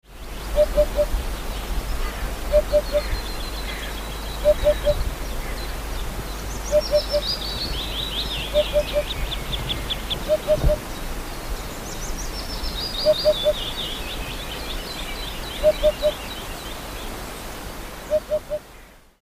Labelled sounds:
Eurasian Hoopoe (Upupa epops)
- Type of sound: song
- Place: Viernheimer Heide, Germany
- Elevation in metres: 98
- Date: 2009-04-26 10:00
- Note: hoopoe singing on a pylon